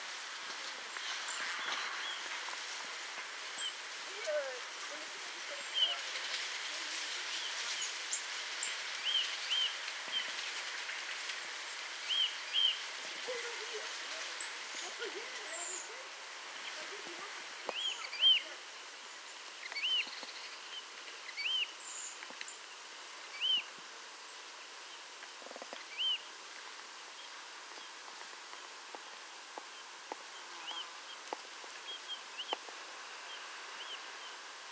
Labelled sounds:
Woodlark (Lullula arborea)
- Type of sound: flight call
- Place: Armorique Natural Regional Park (near Ouessant), Finistère, Bretagne, France
- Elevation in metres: 30
- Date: 2018-10-29 09:00